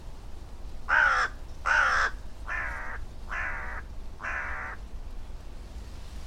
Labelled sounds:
Carrion Crow (Corvus corone)
- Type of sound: call
- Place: bernissart, Belgium
- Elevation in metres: 20
- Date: 2020-08-24 06:00
- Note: Sound trap ZOOM H5 + EM172, not edited recording